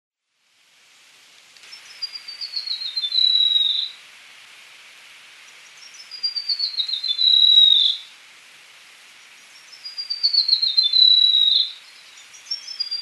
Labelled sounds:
Russet-crowned Warbler (Myiothlypis coronata)
- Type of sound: song
- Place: Dinira National Park, Lara, Venezuela
- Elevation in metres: 2400
- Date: 2000-07-23 09:00
- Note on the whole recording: ID certainty 100%. (Archiv. tape 111 side B track 36 seq. A)